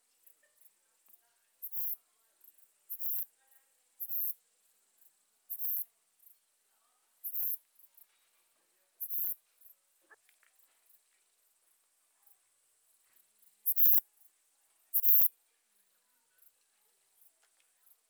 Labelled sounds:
Alpine Saddle-backed Bush-cricket (Ephippiger terrestris)
- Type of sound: calling song
- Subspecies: terrestris
- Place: Arrondissement de Nice (near Valdeblore), Alpes-Maritimes, Provence-Alpes-Côte d'Azur, France
- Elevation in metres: 1500
- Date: 2023-08-25 21:00